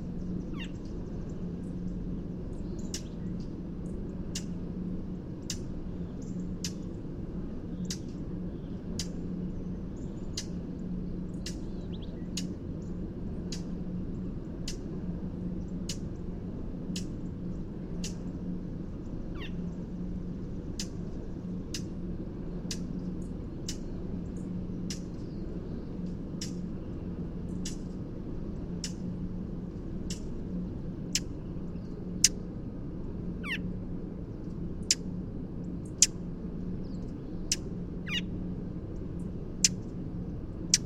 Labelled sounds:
Long-billed Thrasher (Toxostoma longirostre)
- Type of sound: call